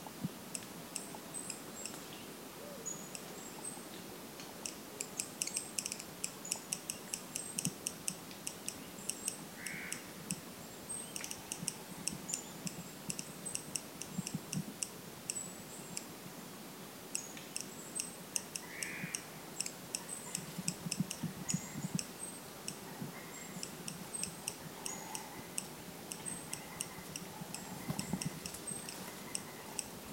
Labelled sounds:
Purple-throated Sunangel (Heliangelus viola)
- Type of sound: call